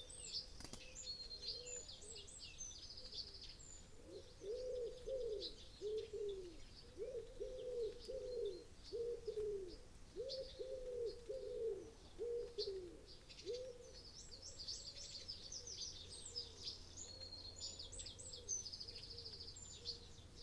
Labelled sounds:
House Sparrow (Passer domesticus)
- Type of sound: call